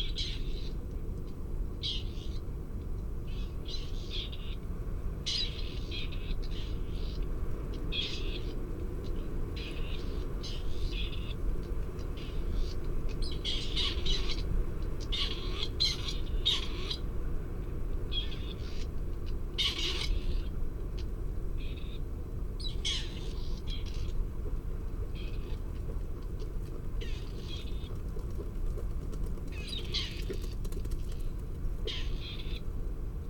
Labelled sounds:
Grey Partridge (Perdix perdix)
- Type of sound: call